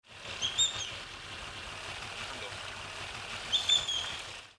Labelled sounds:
Rufous Crab Hawk (Buteogallus aequinoctialis)
- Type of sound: call
- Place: PN Turuepano, Venezuela
- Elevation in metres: 0
- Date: 2007-04-13 09:00
- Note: Heavily filtered under 2000 Hz